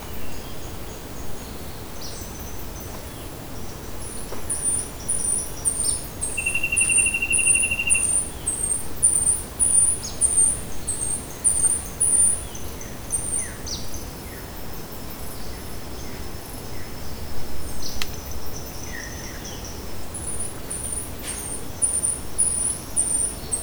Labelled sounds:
Olive-striped Flycatcher (Mionectes olivaceus)
- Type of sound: song
- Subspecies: hederaceus
- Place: Rio Ñambi, Nariño, Colombia
- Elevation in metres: 1300
- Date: 2024-01-24 09:25
- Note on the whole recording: Loose lek of several males in the understory, near ground level; RecRF24589